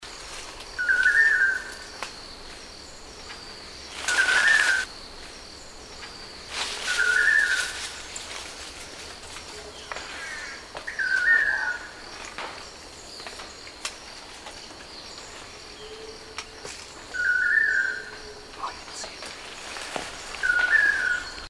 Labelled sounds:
Long-tailed Manakin (Chiroxiphia linearis)
- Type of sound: song
- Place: Finca Patracinio, Retalhuleu, Guatemala
- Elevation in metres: 750
- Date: 2013-03-05 10:00
- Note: Two birds on a lek in primary forest